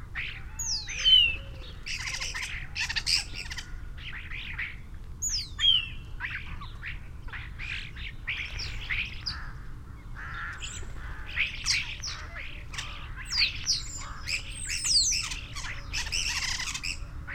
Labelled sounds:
Common Starling (Sturnus vulgaris)